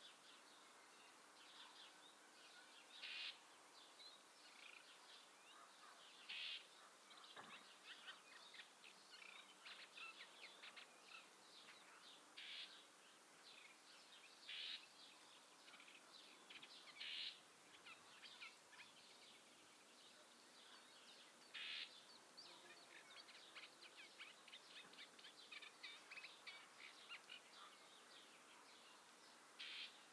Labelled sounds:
Common Whitethroat (Curruca communis)
- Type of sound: call